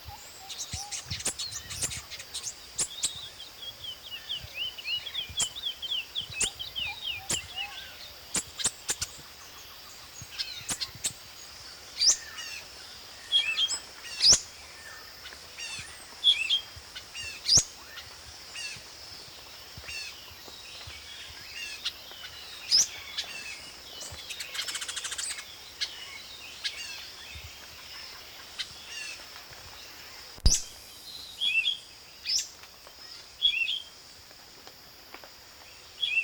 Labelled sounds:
Scarlet-rumped Tanager (Ramphocelus passerinii)